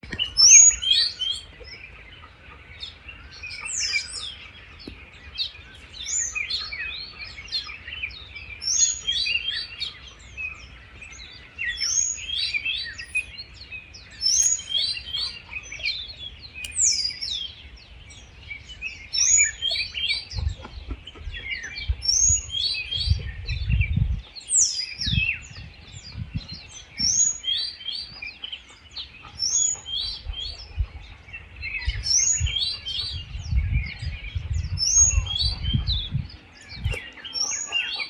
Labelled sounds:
Southern Black Flycatcher (Melaenornis pammelaina)
- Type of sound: song
- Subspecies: diabolicus
- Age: adult
- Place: Golden Harvest, Gauteng, South Africa
- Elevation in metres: 1500
- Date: 2021-09-15 10:00